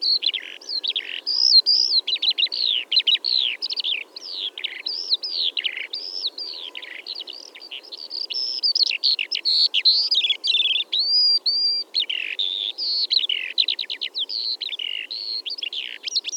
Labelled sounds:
Eurasian Skylark (Alauda arvensis)
- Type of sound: song